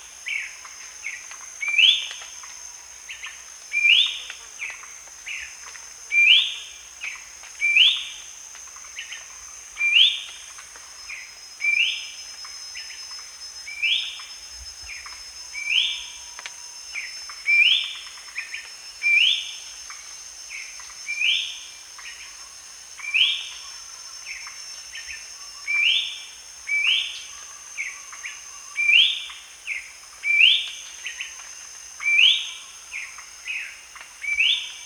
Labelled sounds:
Ferruginous Babbler (Pellorneum bicolor)
- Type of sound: song